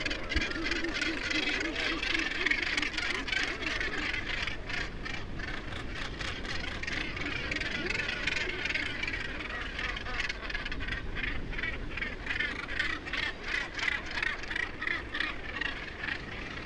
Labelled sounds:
Northern Gannet (Morus bassanus)